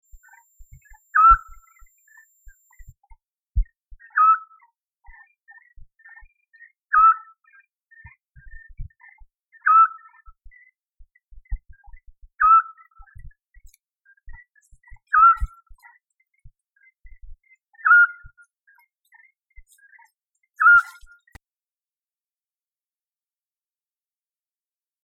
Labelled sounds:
Eurasian Scops Owl (Otus scops)
- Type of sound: song
- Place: rouet, face au pic saint loup, face nord, France
- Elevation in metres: 450
- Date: 2010-06-06
- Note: process with audacity, remove background sound